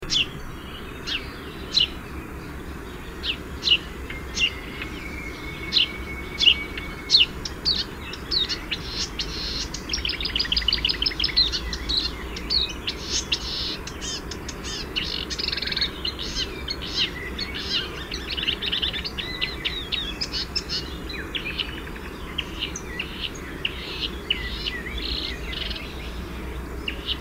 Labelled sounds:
Marsh Warbler (Acrocephalus palustris)
- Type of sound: song
- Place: Visano, Province of Brescia, Lombardy, Italy
- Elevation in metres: 60
- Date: 2013-06-03 11:00